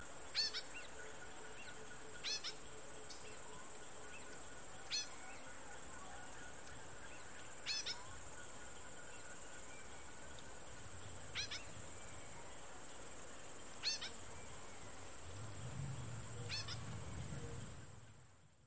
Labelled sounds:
Rock-loving Cisticola (Cisticola emini)
- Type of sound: call
- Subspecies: admiralis
- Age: adult
- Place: Forêt classée du Mont Tonkoui, Man, Montagnes District, Ivory Coast
- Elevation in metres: 1100
- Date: 2020-01-12 11:00
- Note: On top of the Tonkoui mount (herbaceous zone bordering the forest)